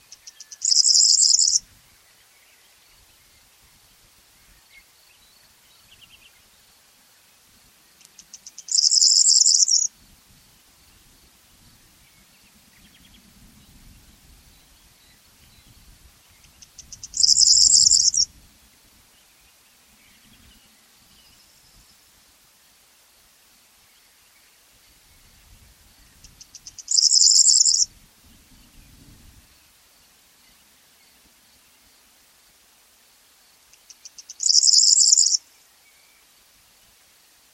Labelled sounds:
Corn Bunting (Emberiza calandra)
- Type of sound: song